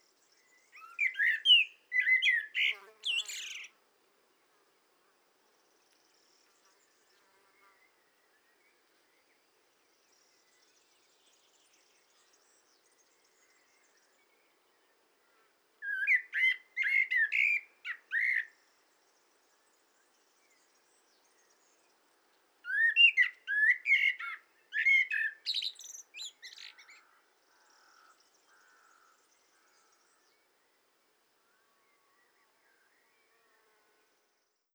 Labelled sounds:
Common Blackbird (Turdus merula)
- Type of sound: song